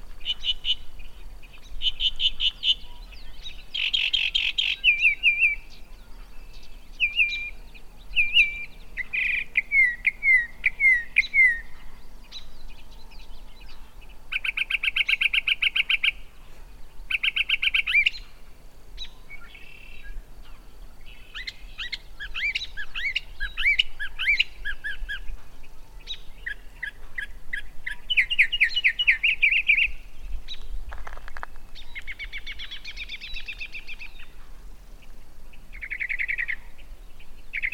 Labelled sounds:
Northern Mockingbird (Mimus polyglottos)
- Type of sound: song